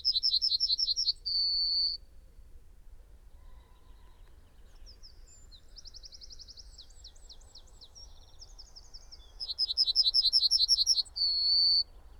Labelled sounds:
Yellowhammer (Emberiza citrinella)
- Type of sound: song